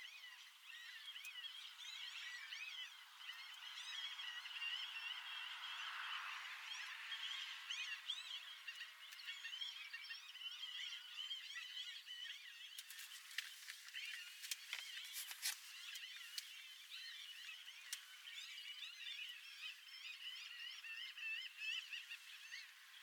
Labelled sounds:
Franklin's Gull (Leucophaeus pipixcan)
- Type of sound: call